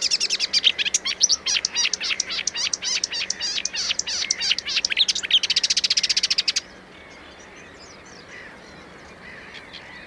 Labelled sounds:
Marsh Warbler (Acrocephalus palustris)
- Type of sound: song